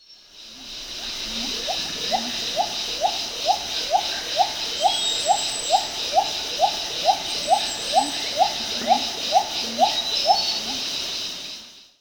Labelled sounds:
Little Cuckoo-Dove (Macropygia ruficeps)
- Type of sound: song
- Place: Fraser's Hill, Pahang, Malaysia
- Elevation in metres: 1200
- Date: 2014-03-11 08:30